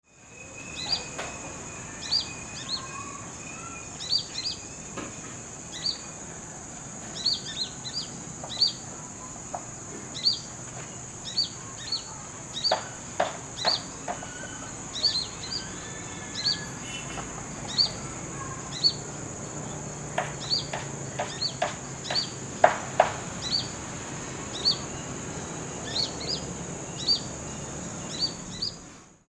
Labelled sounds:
Brown-throated Sunbird (Anthreptes malacensis)
- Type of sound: call
- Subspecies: malacensis
- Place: Purukcahu, Central Kalimantan, Borneo, Indonesia
- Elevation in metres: 100
- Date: 2012-09-21 16:00
- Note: 2+individuals; elevation estimated